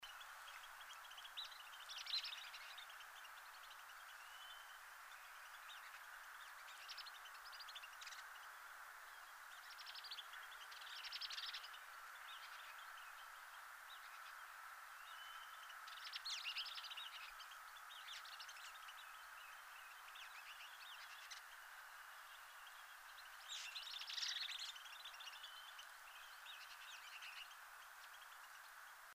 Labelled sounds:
Brown-headed Nuthatch (Sitta pusilla)
- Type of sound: call
- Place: White Oak (near Newport), Carteret County, North Carolina, United States
- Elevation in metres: 10
- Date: 2021-04-05 07:02